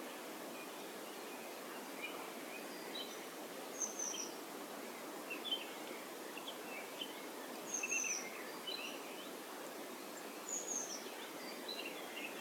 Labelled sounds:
Eurasian Blue Tit (Cyanistes caeruleus)